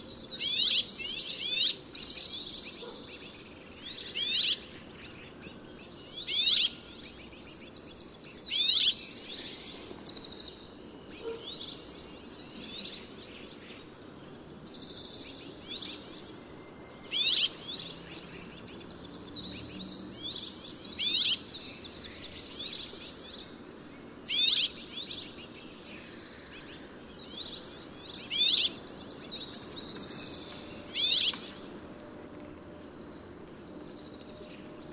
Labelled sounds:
Rock Sparrow (Petronia petronia)
- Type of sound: song